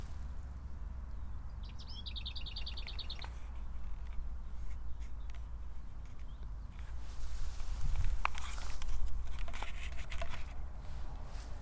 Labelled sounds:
Lesser Whitethroat (Curruca curruca)
- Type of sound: song
- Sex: male
- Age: adult
- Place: Great Britain (near Water End), Hertfordshire, England, United Kingdom
- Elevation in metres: 100
- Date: 2021-05-07 12:00